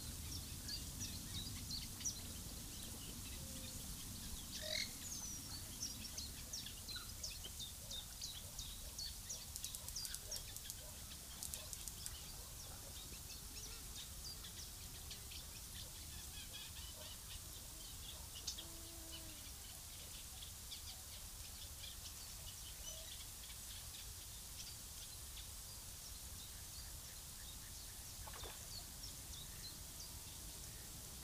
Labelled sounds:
African Reed Warbler (Acrocephalus baeticatus)